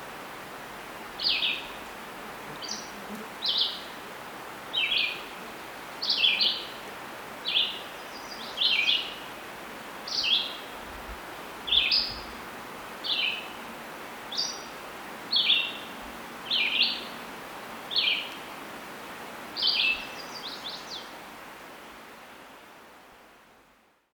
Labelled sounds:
Red-eyed Vireo (Vireo olivaceus)
- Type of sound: song